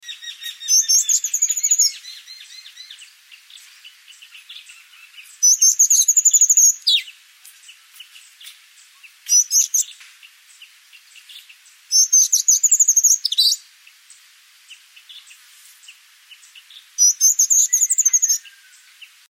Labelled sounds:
Madagascar Magpie-Robin (Copsychus albospecularis)
- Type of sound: song
- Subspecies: inexspectatus
- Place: Ifaty area, Madagascar
- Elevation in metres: 20
- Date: 2010-11-05 13:47